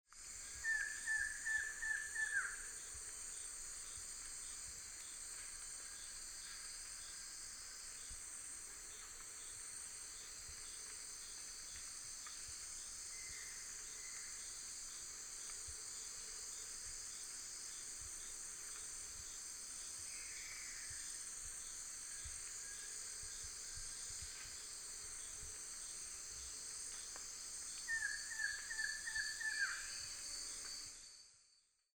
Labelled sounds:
Plain-winged Antshrike (Thamnophilus schistaceus)
- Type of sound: song
- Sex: male
- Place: Sendero Belisario, Yasuní NP, Orellana, Ecuador
- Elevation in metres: 240
- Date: 2018-04-04 16:04
- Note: Mouse-colored or Plain-winged Antshrike? Habitat: hilly, old growth terra firme forest. (Interval between phrases is fairly long: 25 sec.)